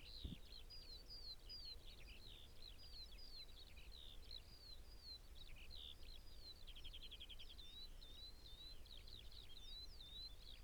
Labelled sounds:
Eurasian Skylark (Alauda arvensis)
- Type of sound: song